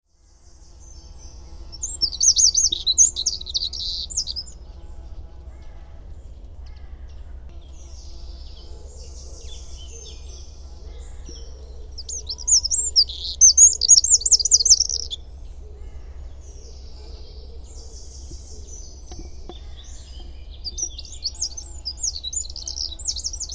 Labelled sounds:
Eurasian Wren (Troglodytes troglodytes)
- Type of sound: aberrant
- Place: Piñeiral do Con do Forno, Arousa, Galicia, Spain
- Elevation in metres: 30
- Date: 2022-07-10 07:30